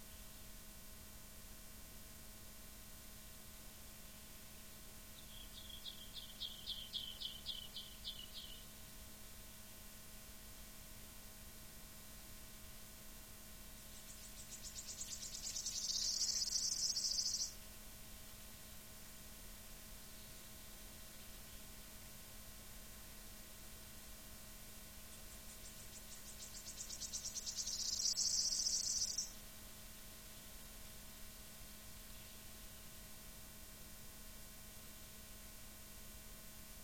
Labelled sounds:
Wood Warbler (Phylloscopus sibilatrix)
- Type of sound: song